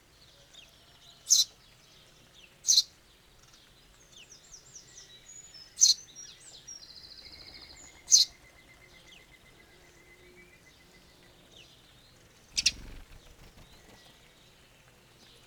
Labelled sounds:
Eurasian Tree Sparrow (Passer montanus)